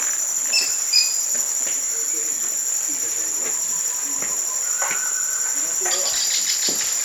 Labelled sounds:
Rufous Piculet (Sasia abnormis)
- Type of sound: call
- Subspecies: abnormis
- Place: Gomantong Caves, Kinabatangan, Sabah, Borneo, Malaysia
- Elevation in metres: 30
- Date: 2018-02-21 16:00